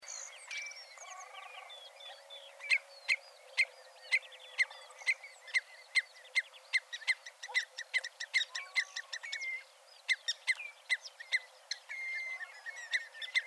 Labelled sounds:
Common Redshank (Tringa totanus)
- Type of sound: alarm call, call
- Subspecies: eurhina
- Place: Small North Lake, Hainan Zangzuzizhizhou, Qinghai Sheng, China
- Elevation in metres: 3200
- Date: 2014-06-14 19:00